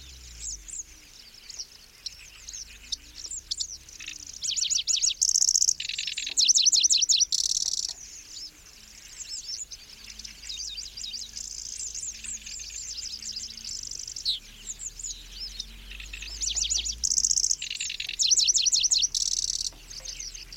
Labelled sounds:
Pallas's Grasshopper Warbler (Helopsaltes certhiola)
- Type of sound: song